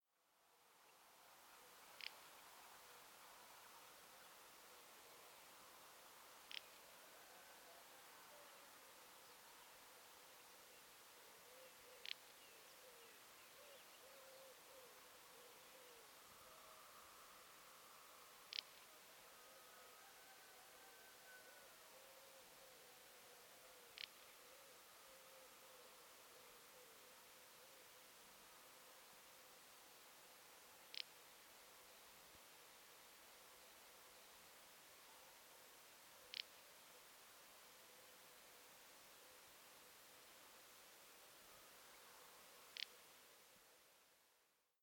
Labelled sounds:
Little Bustard (Tetrax tetrax)
- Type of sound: song
- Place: Arrondissement de Narbonne (near Narbonne), Aude, Occitanie, France
- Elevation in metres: 10
- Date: 2023-04-09 07:30